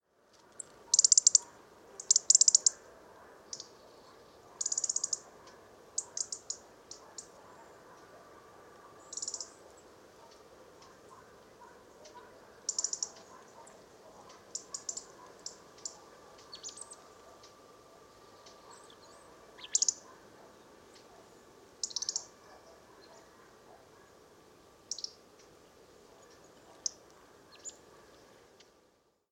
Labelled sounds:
European Robin (Erithacus rubecula)
- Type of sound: call
- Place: El Garraf (near Sitges), Barcelona, Catalunya, Spain
- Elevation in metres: 340
- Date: 2020-01-03 17:00